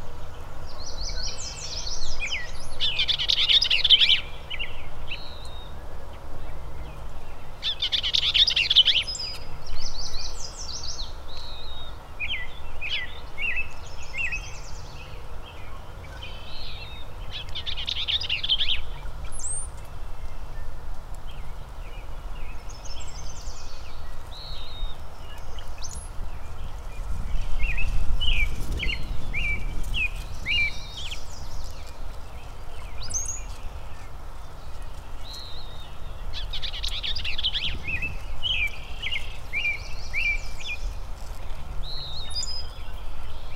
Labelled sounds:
Bell's Vireo (Vireo bellii)
- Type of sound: song